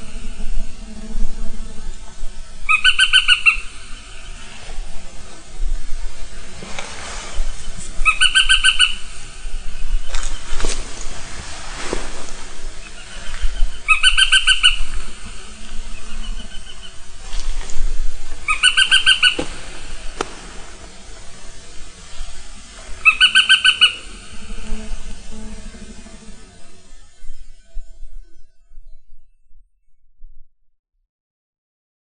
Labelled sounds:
Narino Tapaculo (Scytalopus vicinior)
- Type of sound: call